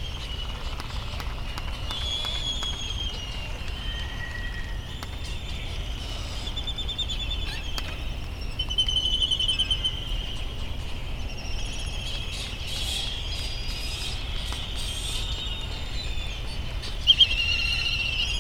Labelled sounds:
Laysan Albatross (Phoebastria immutabilis)